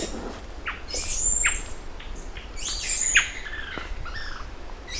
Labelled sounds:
Ruddy Tody-Flycatcher (Poecilotriccus russatus)
- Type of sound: call, song
- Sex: male
- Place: La Escalera - Canaima National Park - Venezuela, Venezuela
- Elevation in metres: 1400
- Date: 2017-01-29 07:00